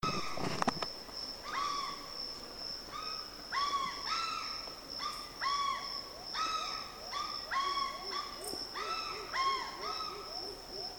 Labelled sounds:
Grey Crow (Corvus tristis)
- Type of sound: call
- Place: Lookout Trail, Varirata NP, Kairuku-Hiri, Central Province, Papua New Guinea
- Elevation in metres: 750
- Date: 2016-06-03 08:30